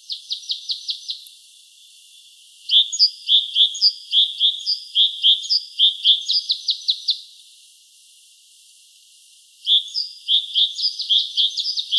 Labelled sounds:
Great Tit (Parus major)
- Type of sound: song